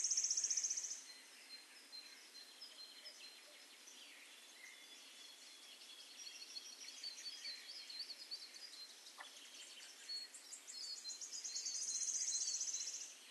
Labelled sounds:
Greater Spotted Eagle (Clanga clanga)
- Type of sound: call